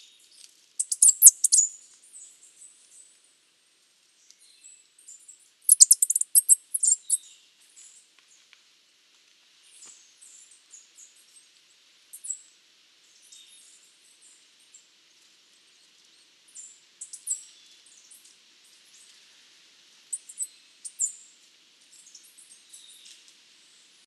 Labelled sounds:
Black-cheeked Warbler (Basileuterus melanogenys)